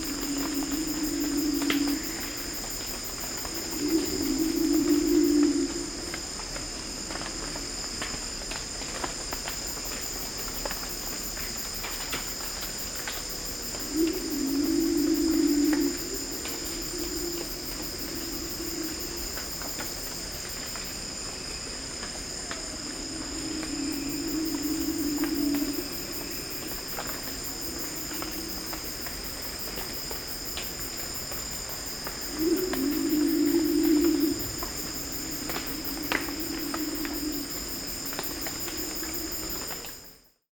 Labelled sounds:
Cinnamon-bellied Imperial Pigeon (Ducula basilica)
- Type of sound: song